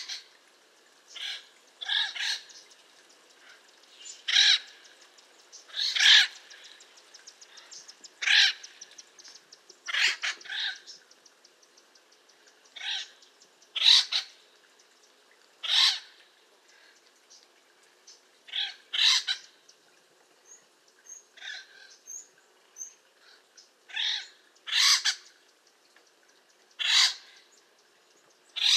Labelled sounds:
Acorn Woodpecker (Melanerpes formicivorus)
- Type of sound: alarm call